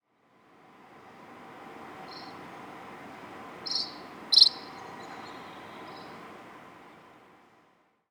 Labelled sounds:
White-rumped Munia (Lonchura striata)
- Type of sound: call, flight call
- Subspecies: swinhoei
- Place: Tianlin Community, Shanghai, China
- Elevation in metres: 10
- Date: 2023-12-04 11:57